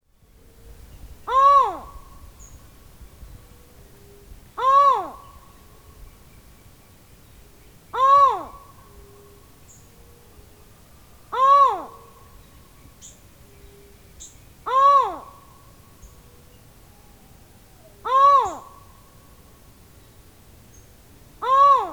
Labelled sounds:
Collared Forest Falcon (Micrastur semitorquatus)
- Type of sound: call, song
- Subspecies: semitorquatus
- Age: adult
- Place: Serra dos Cocais, Valinhos, São Paulo, Brazil
- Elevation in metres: 800
- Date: 2020-06-28 06:30